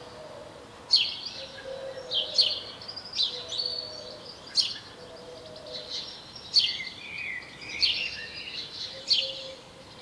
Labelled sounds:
House Sparrow (Passer domesticus)
- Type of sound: call